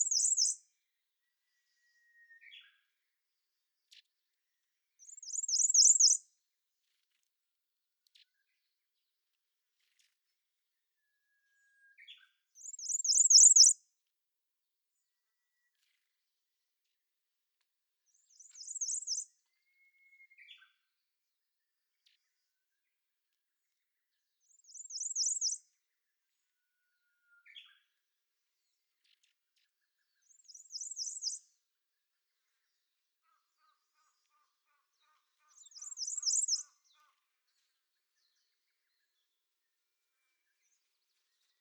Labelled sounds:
Ijima's Leaf Warbler (Phylloscopus ijimae)